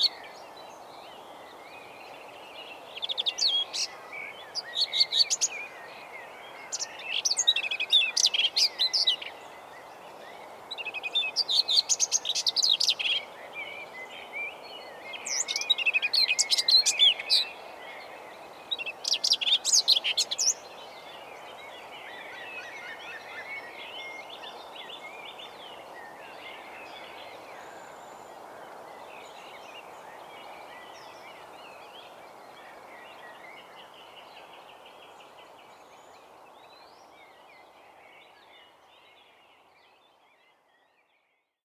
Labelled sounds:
Common Whitethroat (Curruca communis)